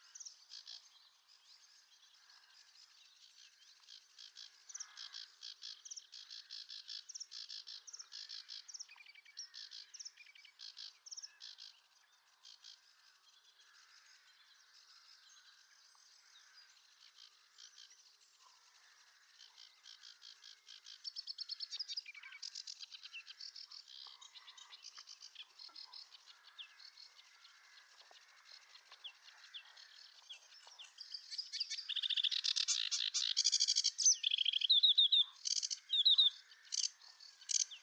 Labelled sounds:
Sedge Warbler (Acrocephalus schoenobaenus)
- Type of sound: song